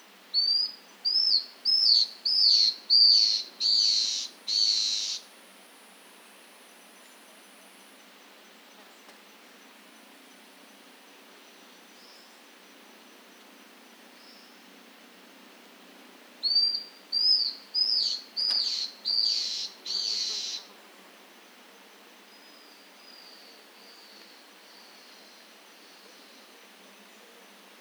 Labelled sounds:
Scaled Antbird (Drymophila squamata)